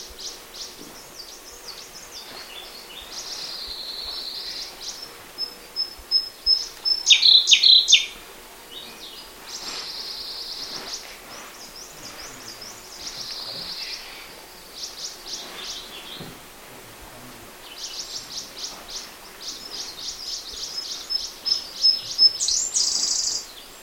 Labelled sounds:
Indian Blue Robin (Larvivora brunnea)
- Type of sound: song